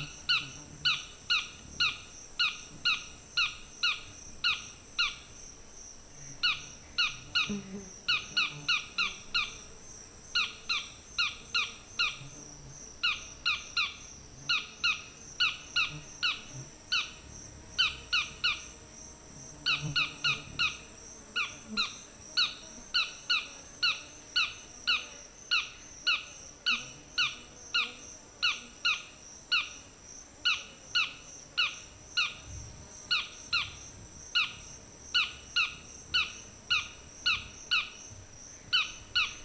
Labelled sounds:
Saffron-crested Tyrant-Manakin (Neopelma chrysocephalum)